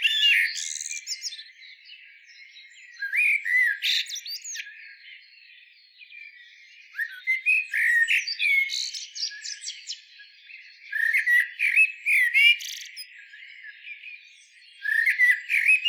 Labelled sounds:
Common Blackbird (Turdus merula)
- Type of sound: song